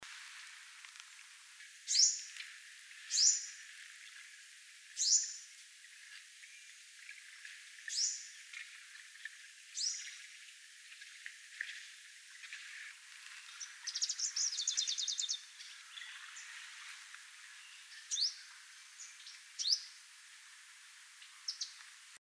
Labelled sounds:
Brown-throated Sunbird (Anthreptes malacensis)
- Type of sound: call, song
- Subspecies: celebensis
- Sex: male
- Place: Sulawesi: mangroves north of Tangkoko, Indonesia
- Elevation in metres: 20
- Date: 2014-08-29 06:35